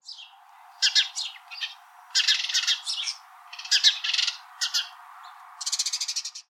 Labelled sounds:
House Sparrow (Passer domesticus)
- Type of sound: alarm call, call
- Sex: male
- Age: adult
- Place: City of Matlosana (near Klerksdorp), Southern DC, North West, South Africa
- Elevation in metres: 1300
- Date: 2021-08-10 14:30
- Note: Calling from small tree along road in suburbia